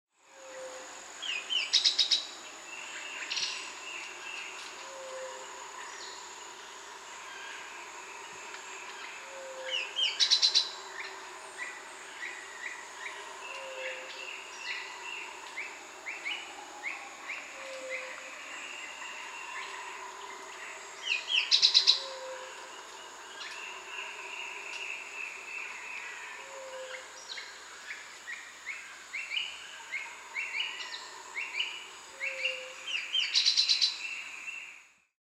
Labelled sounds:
Grey Antwren (Myrmotherula menetriesii)
- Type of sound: call
- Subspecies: cinereiventris
- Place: Mozeskreek area, W Suriname, Suriname
- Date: 2014-03-14 10:00